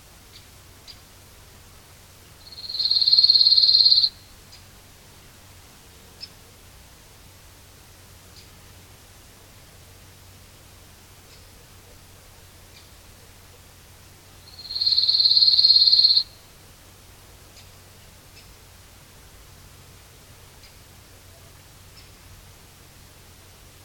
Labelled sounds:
Cirl Bunting (Emberiza cirlus)
- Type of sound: song